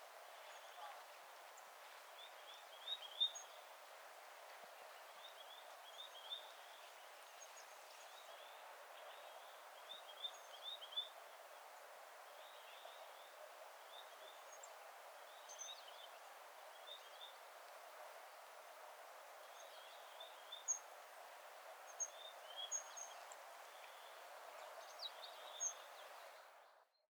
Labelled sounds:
Long-tailed Minivet (Pericrocotus ethologus)
- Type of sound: song